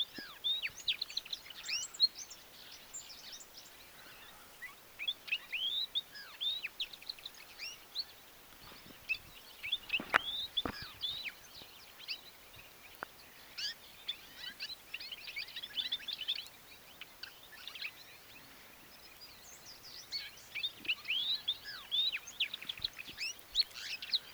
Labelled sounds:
Black-headed Canary (Serinus alario)
- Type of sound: song